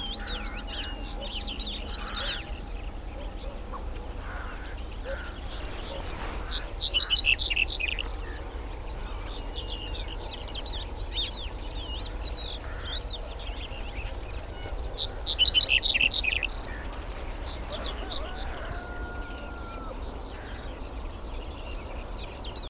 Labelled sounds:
House Sparrow (Passer domesticus)
- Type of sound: call